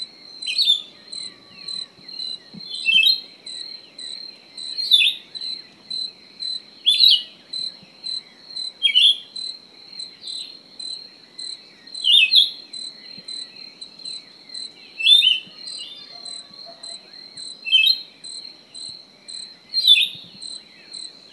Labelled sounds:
Maranon Thrush (Turdus maranonicus)
- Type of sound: song